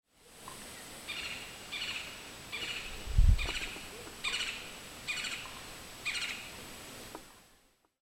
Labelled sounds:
Velasquez's Woodpecker (Melanerpes santacruzi)
- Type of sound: call
- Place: Reserva de Vida Silvestre El Armado, Olancho, Honduras
- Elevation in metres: 1900
- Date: 2013-05-08 14:00